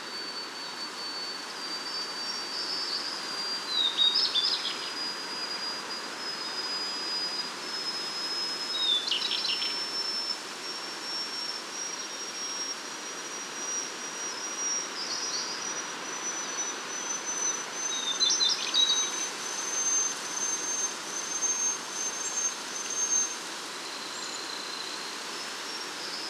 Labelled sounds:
Yellow-bellied Bush Warbler (Horornis acanthizoides)
- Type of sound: song